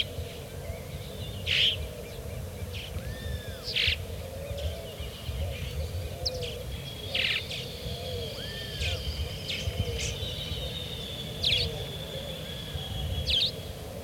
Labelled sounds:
Southern Martin (Progne elegans)
- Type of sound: call